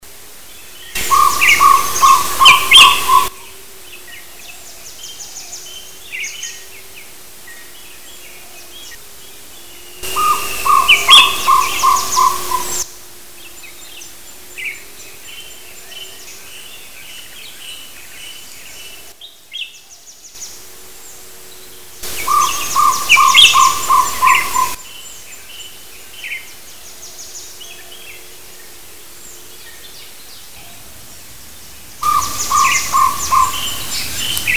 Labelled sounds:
Jungle Owlet (Glaucidium radiatum)
- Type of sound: song
- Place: Khotigao, Uttara Kannada, Goa, India
- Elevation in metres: 10
- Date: 2016-02-22 09:00